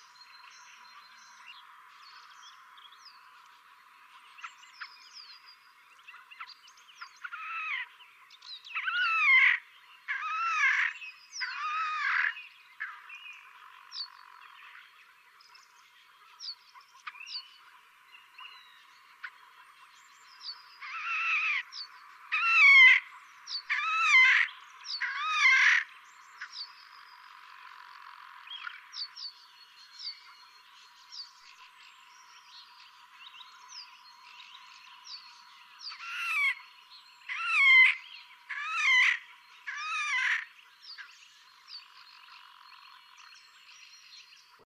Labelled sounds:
Horned Grebe (Podiceps auritus)
- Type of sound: song